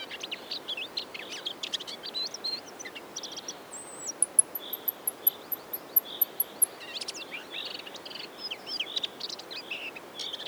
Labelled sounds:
Lesser Whitethroat (Curruca curruca)
- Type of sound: subsong